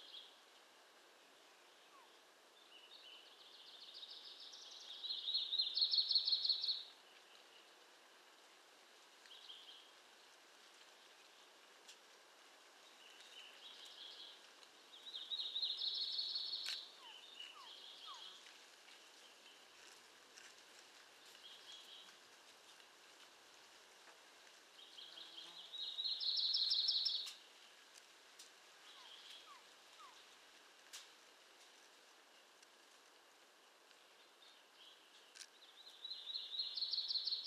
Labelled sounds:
Painted Whitestart (Myioborus pictus)
- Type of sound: song